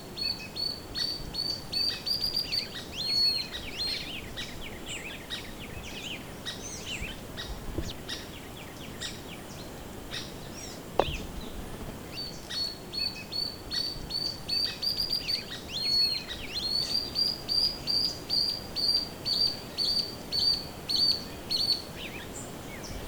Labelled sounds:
Pied Puffbird (Notharchus tectus)
- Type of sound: song